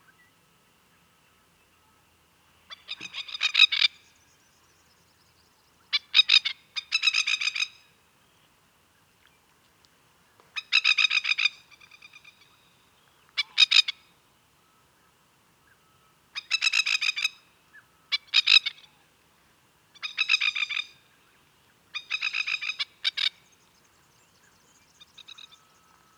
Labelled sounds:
Masked Lapwing (Vanellus miles)
- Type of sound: song